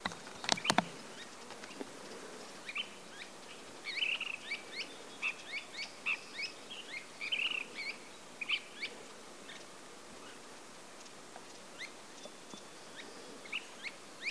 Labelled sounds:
Nutting's Flycatcher (Myiarchus nuttingi)
- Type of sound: call
- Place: Mineral Wash, Bill Williams River NWR, La Paz County, Arizona, United States
- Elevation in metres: 170
- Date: 2014-02-25 10:00
- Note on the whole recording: Documentation recording for a new location and potentially new Nutting's Flycatcher in the Bill Williams River NWR. Bird was following and interacting with the Ash-throated Flycatcher on the recording. Recording is of these interaction calls. Both birds were frequenting a mixed Honey Mesquite/Tamarix spp edge between desert and river, with the Nutting's at least once moving up into the desert area and sitting in a Palo Verde